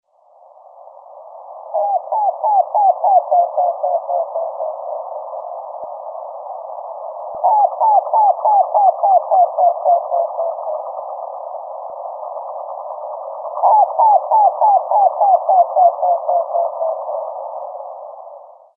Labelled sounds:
Dark-billed Cuckoo (Coccyzus melacoryphus)
- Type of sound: song
- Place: Otamendi, Campana, Buenos Aires, Argentina
- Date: 2001-11-22